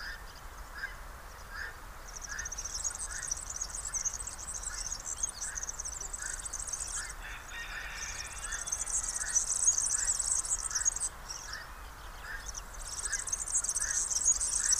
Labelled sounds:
European Serin (Serinus serinus)